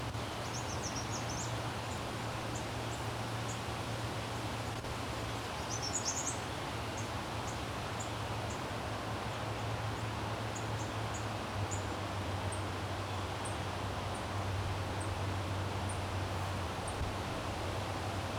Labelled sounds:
Nashville Warbler (Leiothlypis ruficapilla)
- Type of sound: call, flight call, song
- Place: 10 (near Shreveport), Bossier Parish, Louisiana, United States
- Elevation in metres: 50
- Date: 2014-04-16 09:05